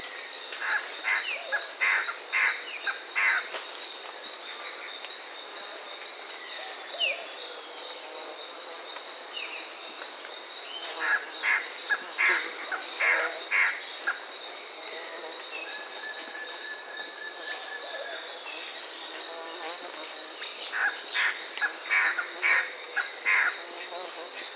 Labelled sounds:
Grey Antbird (Cercomacra cinerascens)
- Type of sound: song
- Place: Serranía Sadiri, Madidi NP, La Paz, Bolivia
- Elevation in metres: 800
- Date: 2017-11-07 07:30